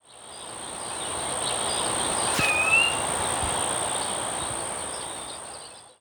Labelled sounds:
Sora (Porzana carolina)
- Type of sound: call
- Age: adult
- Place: Estero Llano Grande State Park, Weslaco, Hidalgo, Texas, United States
- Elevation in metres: 20
- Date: 2022-02-19 14:11